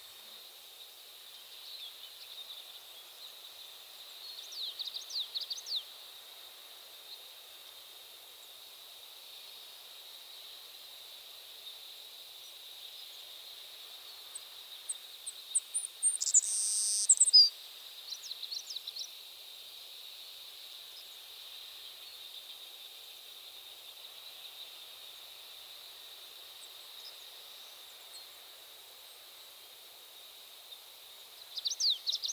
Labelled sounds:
Savannah Sparrow (Passerculus sandwichensis)